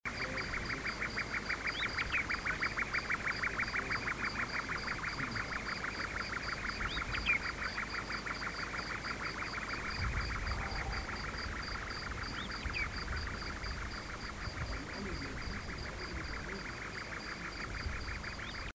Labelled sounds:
Slender-tailed Nightjar (Caprimulgus clarus)
- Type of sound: song
- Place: Bilen Lodge, Afar Zone 3, Afar, Ethiopia
- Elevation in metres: 750
- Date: 2015-01-08 22:18
- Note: Plus an unknown songbird (lark?)